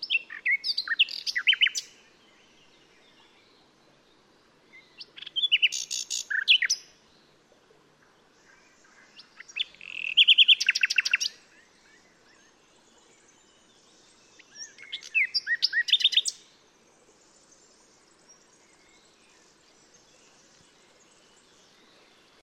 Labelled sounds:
Common Nightingale (Luscinia megarhynchos)
- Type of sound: song